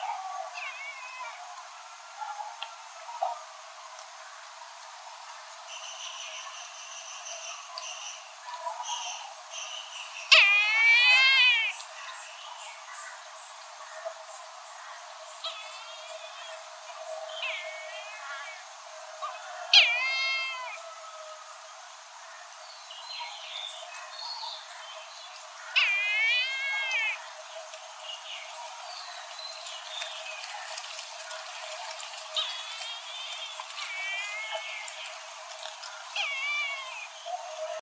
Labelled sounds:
Brahminy Kite (Haliastur indus)